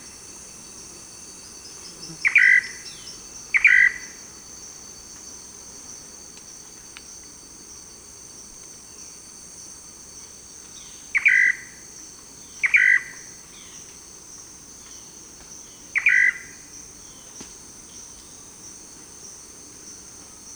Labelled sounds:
Blue-backed Manakin (Chiroxiphia pareola)
- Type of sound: call